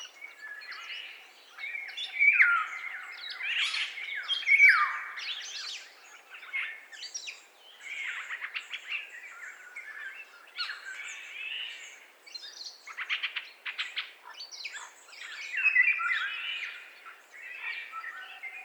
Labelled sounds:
Eurasian Golden Oriole (Oriolus oriolus)